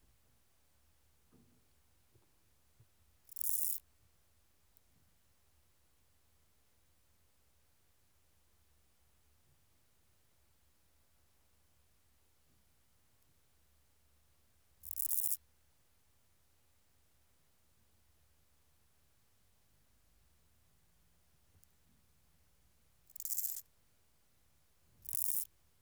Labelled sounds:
Meadow Grasshopper (Pseudochorthippus parallelus)